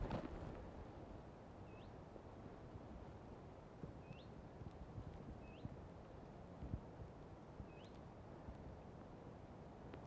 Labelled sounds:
Willow Warbler (Phylloscopus trochilus)
- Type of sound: call
- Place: Osmoloda, Rozhnyativs'kyi district, Ivano-Frankivsk Oblast, Ukraine
- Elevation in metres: 1700
- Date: 2023-08-26 14:00